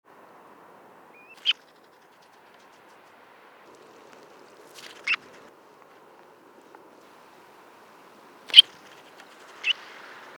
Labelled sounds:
Purple Sandpiper (Calidris maritima)
- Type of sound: Call
- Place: Stekenjokk, Lappland, Sweden
- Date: 2011-06-20 09:54
- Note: Same bird flushed tree times